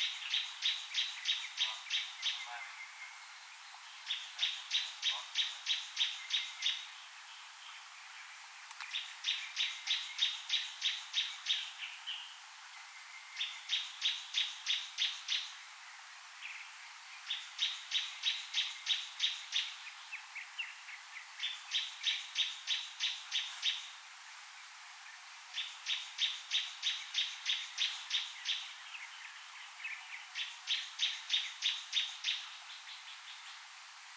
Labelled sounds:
Grey-backed Camaroptera (Camaroptera brevicaudata)
- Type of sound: call